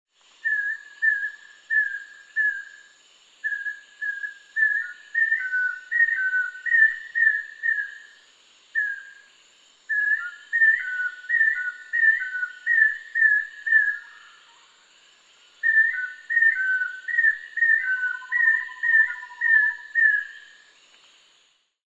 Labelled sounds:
Black-throated Wren-Babbler (Turdinus atrigularis)
- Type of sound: song
- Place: Kawag Danum, Sabah, Borneo, Malaysia
- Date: 2017-02-14 17:30